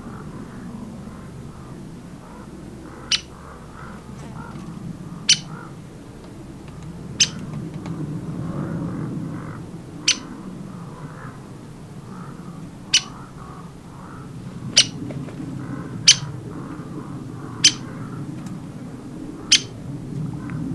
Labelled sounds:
Ladder-backed Woodpecker (Dryobates scalaris)